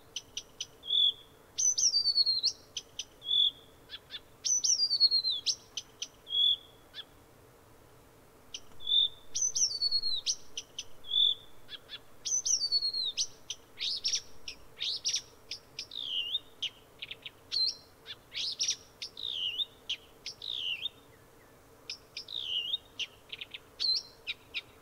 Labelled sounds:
Blyth's Reed Warbler (Acrocephalus dumetorum)